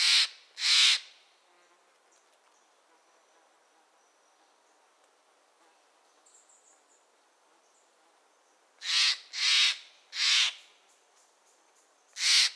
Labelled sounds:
Steller's Jay (Cyanocitta stelleri)
- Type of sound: call